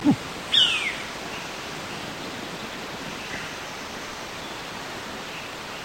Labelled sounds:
Bar-bellied Pitta (Hydrornis elliotii)
- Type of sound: call
- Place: Vu Qang, Ha Tinh Province, Vietnam
- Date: 1994-06-07
- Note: Previously published on AVoCet as AV5467. Certainty: 100%. ID determined by: not specifically indicated; recordist normally sees birds recorded and indicates if any question. GPS: Threatened Birds of Asia. Habitat: primary forest